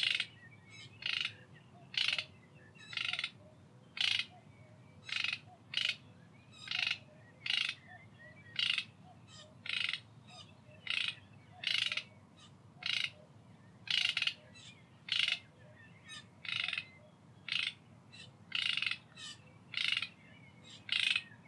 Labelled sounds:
Great Reed Warbler (Acrocephalus arundinaceus)